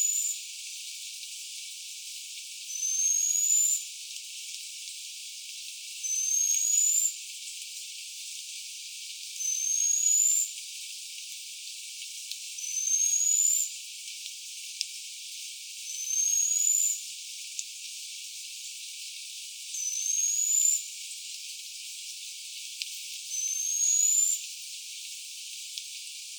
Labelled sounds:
Black-streaked Puffbird (Malacoptila fulvogularis)
- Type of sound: song